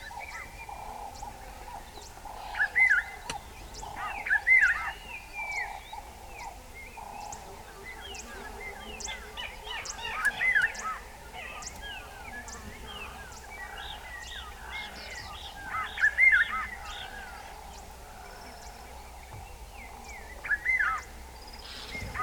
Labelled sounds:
Collared Palm Thrush (Cichladusa arquata)
- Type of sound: song
- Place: Nanzhila plains, Kafue National Park, Southern Province, Zambia
- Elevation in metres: 1000
- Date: 2022-05-17 08:30